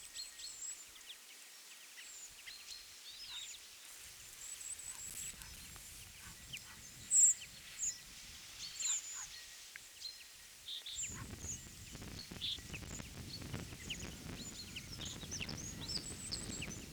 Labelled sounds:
Arctic Redpoll (Acanthis hornemanni)
- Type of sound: alarm call, flight call
- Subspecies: hornemanni
- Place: Ouessant, Finistère, Bretagne, France
- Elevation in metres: 30
- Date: 2021-11-11 09:30
- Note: Id certainty = 90%. Big white Redpoll. Most likely hornemanni given the context/location/visual criteria but impossible to be certain based on current knowledge